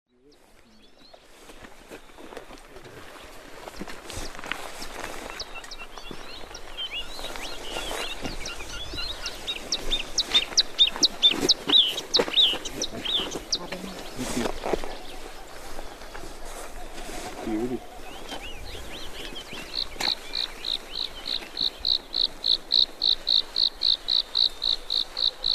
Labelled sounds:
Bluethroat (Luscinia svecica)
- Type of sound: song
- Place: Nome, Nome, Alaska, United States
- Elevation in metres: 260
- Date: 2008-06-10 10:00